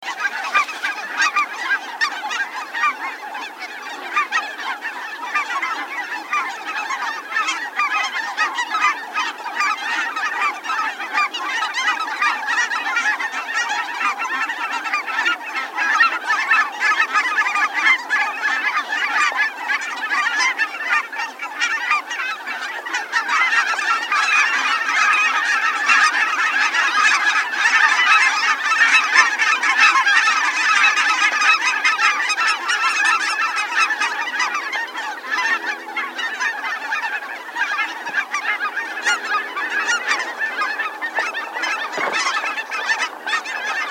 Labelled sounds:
Cackling Goose (Branta hutchinsii)
- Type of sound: call
- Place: William Finley NWR, Bruce Rd Fields, Willamette Valley (near Corvallis), Benton County, Oregon, United States
- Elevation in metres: 80
- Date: 2018-12-30 15:49